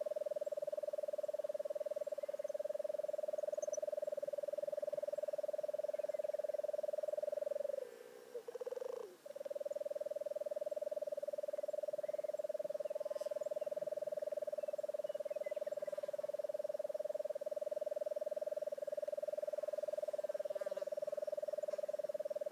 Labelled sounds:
Lesser Nighthawk (Chordeiles acutipennis)